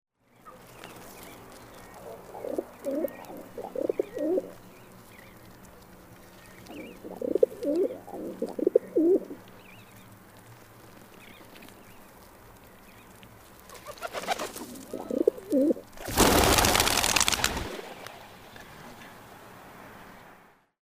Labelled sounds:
Rock Dove (Columba livia)
- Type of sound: song
- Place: J Street Marina, Chula Vista, San Diego Co, California, United States
- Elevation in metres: 0
- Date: 2019-07-05 07:50